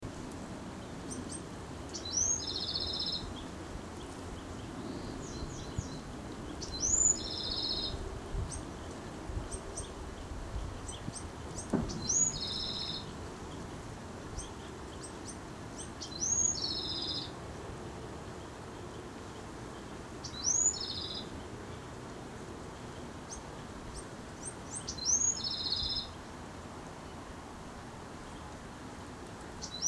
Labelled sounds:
Bewick's Wren (Thryomanes bewickii)
- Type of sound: song
- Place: Reserva ecológica del Pedregal de San Angel, Distrito Federal, Mexico
- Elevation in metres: 2300
- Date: 2013-10-15 12:00